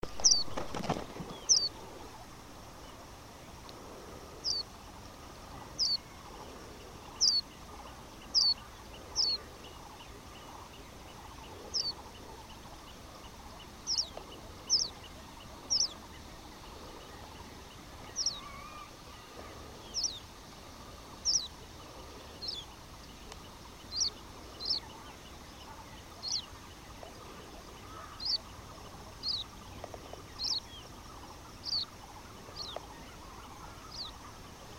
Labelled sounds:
Sand Lark (Alaudala raytal)
- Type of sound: call
- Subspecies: raytal
- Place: Nameri NP, India
- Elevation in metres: 190
- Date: 2016-04-27 07:00
- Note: Calling on sand bar, a very pale form with no streaks below